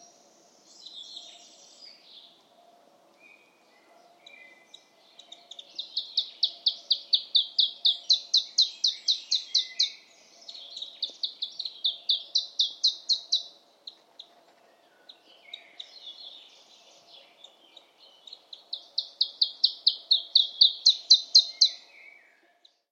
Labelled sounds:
Iberian Chiffchaff (Phylloscopus ibericus)
- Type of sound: song